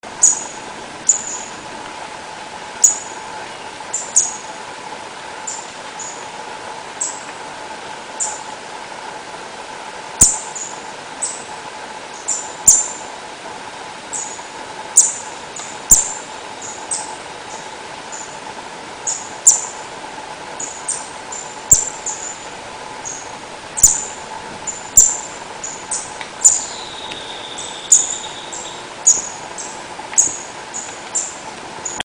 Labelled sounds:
White-browed Foliage-gleaner (Anabacerthia amaurotis)
- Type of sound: call
- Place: RPPN Prima Luna, Nova Trento, Santa Catarina, Brazil
- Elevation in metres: 600
- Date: 2010-03-13